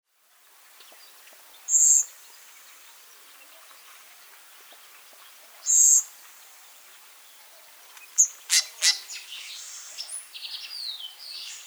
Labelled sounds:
White-eyed Slaty Flycatcher (Melaenornis fischeri)
- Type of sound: begging call, call
- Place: Rubanda, Kabale, Western Region, Uganda
- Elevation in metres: 2400
- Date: 2015-02-26 06:45